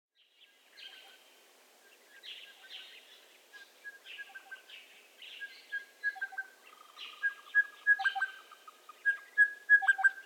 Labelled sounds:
Crested Bellbird (Oreoica gutturalis)
- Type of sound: song
- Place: Paroo Darling National Park, New South Wales, Australia
- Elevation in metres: 120
- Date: 2020-08-27 07:00